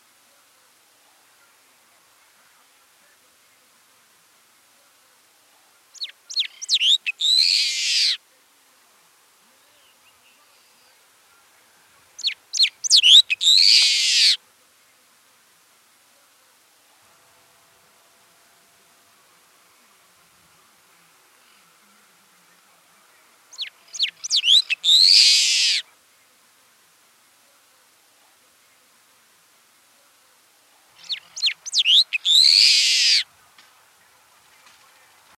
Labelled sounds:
Long-tailed Meadowlark (Leistes loyca)
- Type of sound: song